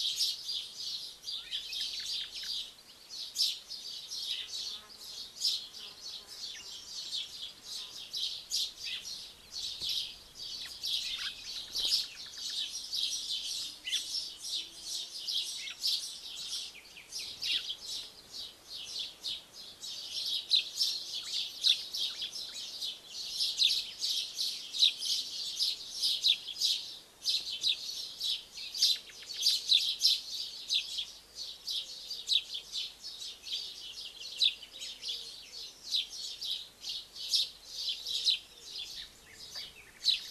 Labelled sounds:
House Sparrow (Passer domesticus)